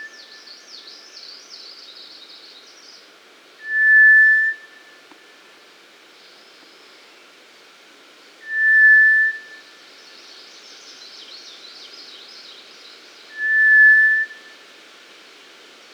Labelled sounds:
White's Thrush (Zoothera aurea)
- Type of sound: song